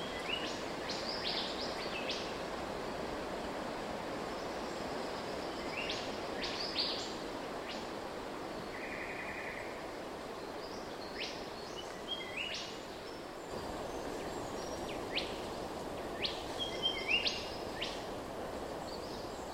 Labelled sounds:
Australian Golden Whistler (Pachycephala pectoralis)
- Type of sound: song